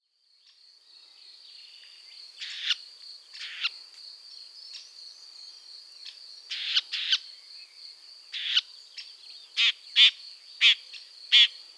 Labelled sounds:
Red-backed Shrike (Lanius collurio)
- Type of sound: call, song
- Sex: male
- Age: adult
- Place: Arnhem, Arnhem, Gelderland, Netherlands
- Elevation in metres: 50
- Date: 2021-05-13 18:23
- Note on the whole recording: This bird was mimicking all sorts of birds as Red-backed Shrikes tend to do. I noticed at least 28 species in these recordings (also see the other ones here)!!